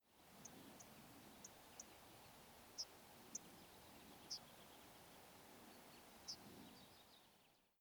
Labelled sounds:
Yellowhammer (Emberiza citrinella)
- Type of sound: flight call
- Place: Kalana, Hiiumaa vald, Hiiu maakond, Estonia
- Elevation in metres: 0
- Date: 2019-05-11 08:30